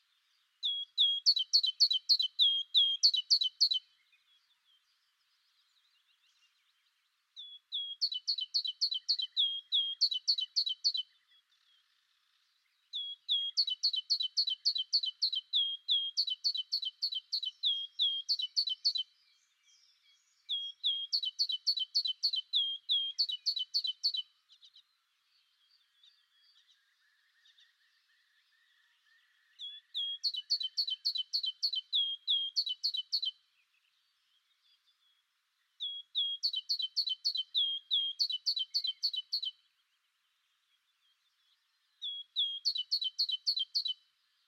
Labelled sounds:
Great Tit (Parus major)
- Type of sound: song
- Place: Andøy, Nordland, Norway
- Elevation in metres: 20
- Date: 2018-05-26 05:00